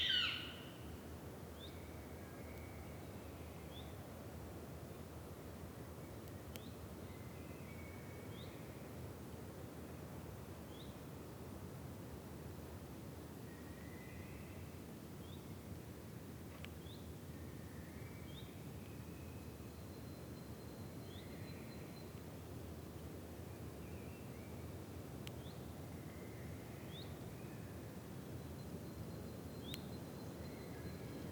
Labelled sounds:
Northern Goshawk (Accipiter gentilis)